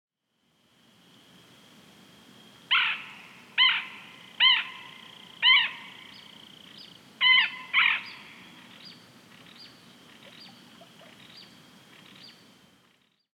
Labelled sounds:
Australian Owlet-nightjar (Aegotheles cristatus)
- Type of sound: call
- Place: Mount Wood Homestead area, Sturt NP, New South Wales, Australia
- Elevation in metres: 130
- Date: 2020-08-27 19:30